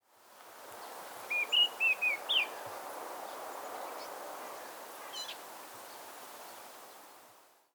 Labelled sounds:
Eurasian Blackcap (Sylvia atricapilla)
- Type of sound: song
- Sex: male
- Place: Gemeinde Koblach (near Koblach), Feldkirch District, Vorarlberg, Austria
- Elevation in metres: 420
- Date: 2022-09-01 10:15
- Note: the blackcap has just landed in a bush